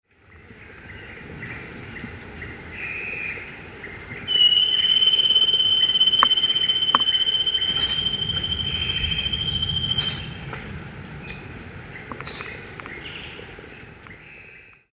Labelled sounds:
Wing-banded Wren (Microcerculus bambla)
- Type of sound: song
- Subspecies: albigularis
- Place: Napo: Campococha area, Ecuador
- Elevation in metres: 640
- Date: 1995-09-29 11:55